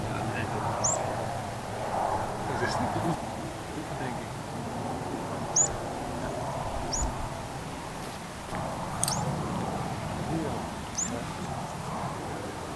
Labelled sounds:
European Rock Pipit (Anthus petrosus)
- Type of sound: flight call
- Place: Castricum, Castricum, Noord-Holland, Netherlands
- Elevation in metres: 10
- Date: 2019-09-14 10:00